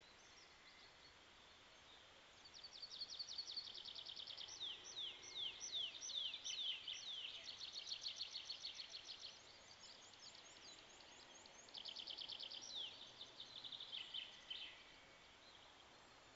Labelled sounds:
Tree Pipit (Anthus trivialis)
- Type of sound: song
- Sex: male
- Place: Gornomariyskiy rayon, Mari El Republic, Russian Federation
- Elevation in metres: 100
- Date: 2013-04-28 05:00